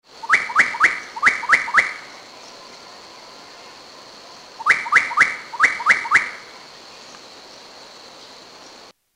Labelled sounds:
Doherty's Bushshrike (Telophorus dohertyi)
- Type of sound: call
- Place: Bigugu Trail, Nyungwe Forest, SW Rwanda, Rwanda
- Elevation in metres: 2300
- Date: 2010-01-25 14:00